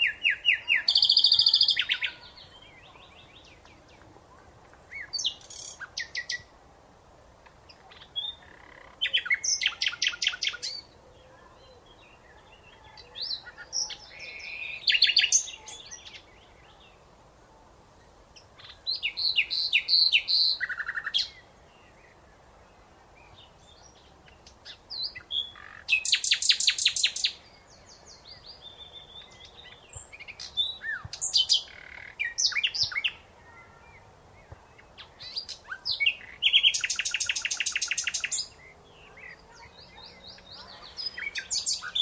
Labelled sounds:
Common Nightingale (Luscinia megarhynchos)
- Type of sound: song